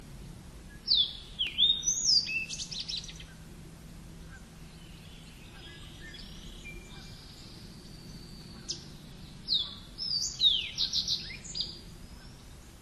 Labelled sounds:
Sooty Fox Sparrow (Passerella unalaschcensis)
- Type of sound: Song
- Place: Otter Point, Sooke, Vancouver Island, British Columbia, Canada
- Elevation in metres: 50
- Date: 2011-05-20
- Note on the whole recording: Sooty subspecies group. Singing from salmonberry thicket at edge of second-growth red alder/western hemlock stand. This site is at the easternmost extent of regular breeding Fox Sparrows along the southwest coast of Vancouver Island